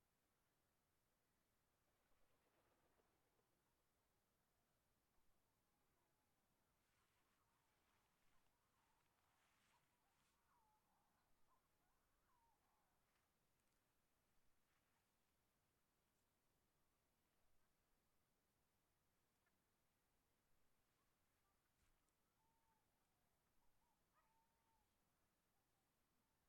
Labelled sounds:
Manx Shearwater (Puffinus puffinus)